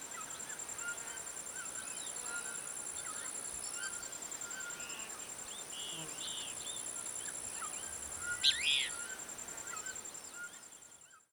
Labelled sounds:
Lesser Elaenia (Elaenia chiriquensis)
- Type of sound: song